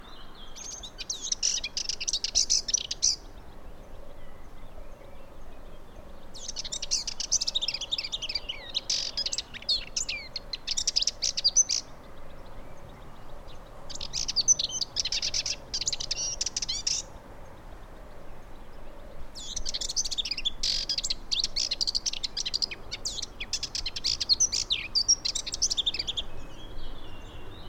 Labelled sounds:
Eastern Subalpine Warbler (Curruca cantillans)
- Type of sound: song
- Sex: male
- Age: adult
- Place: Vasche di Maccarese, Città Metropolitana di Roma, Lazio, Italy
- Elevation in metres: 0
- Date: 2021-07-14 09:00